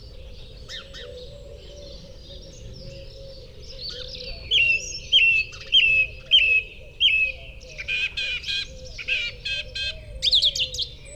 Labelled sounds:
Song Thrush (Turdus philomelos)
- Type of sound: song